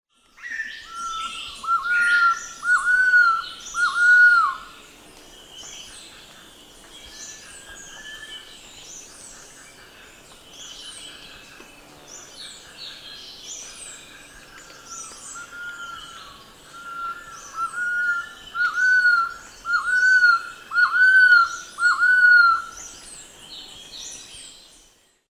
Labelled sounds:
Golden-headed Quetzal (Pharomachrus auriceps)
- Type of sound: song
- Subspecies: auriceps
- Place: Napo: 'Cabañas San Isidro', 1-2 km SW Cosanga, Ecuador
- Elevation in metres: 2100